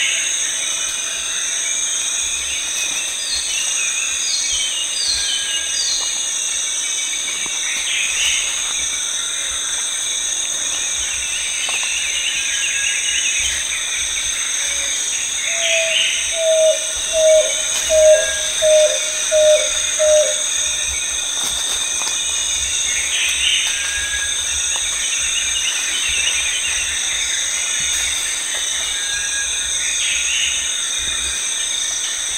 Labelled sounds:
Bare-cheeked Trogon (Apaloderma aequatoriale)
- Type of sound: song